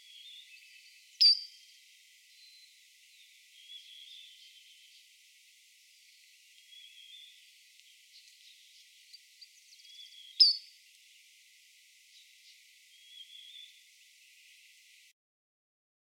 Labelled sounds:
Three-banded Plover (Charadrius tricollaris)
- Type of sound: call